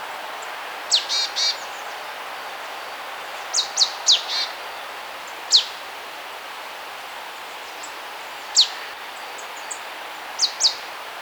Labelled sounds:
Marsh Tit (Poecile palustris)
- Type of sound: call
- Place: Gemeinde Schlins (near Schlins), Feldkirch, Vorarlberg, Austria
- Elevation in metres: 550
- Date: 2021-03-06 15:00